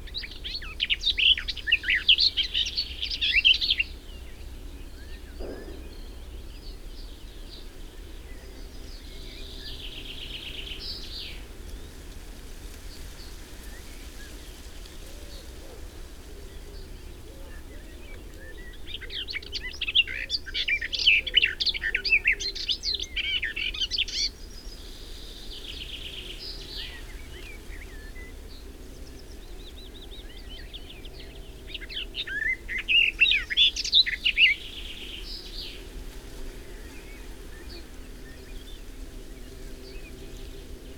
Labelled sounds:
Garden Warbler (Sylvia borin)
- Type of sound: song